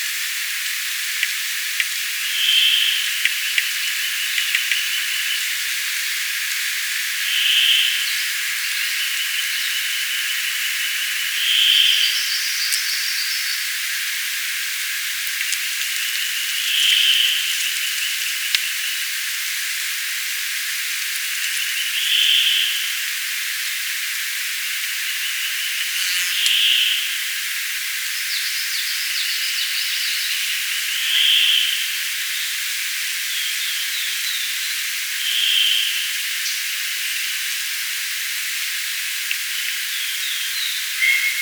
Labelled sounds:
Brambling (Fringilla montifringilla)
- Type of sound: call